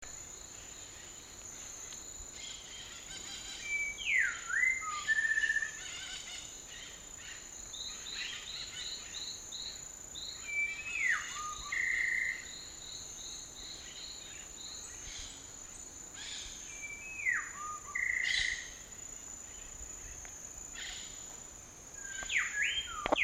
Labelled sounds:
Black-throated Wren (Pheugopedius atrogularis)
- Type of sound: song
- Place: CATIE Jardín Botánico (selva), Costa Rica
- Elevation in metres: 600
- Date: 2017-04-22 07:30